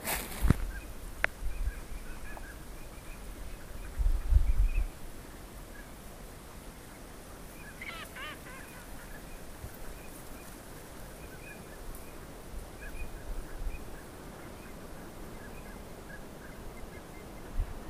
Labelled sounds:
Green-winged Teal (Anas carolinensis)
- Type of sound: call